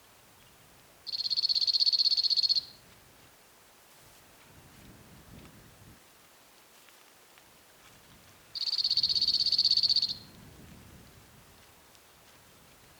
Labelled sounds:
Cirl Bunting (Emberiza cirlus)
- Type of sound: song